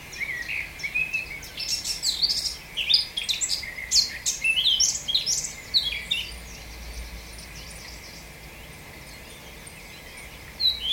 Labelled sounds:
Eurasian Blackcap (Sylvia atricapilla)
- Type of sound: song